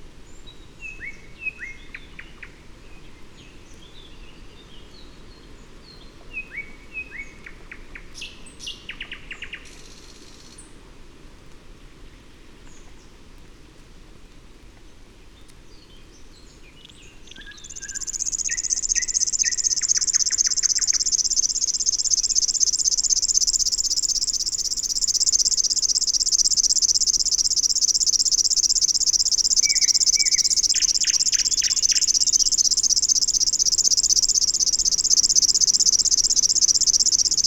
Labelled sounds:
River Warbler (Locustella fluviatilis)
- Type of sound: song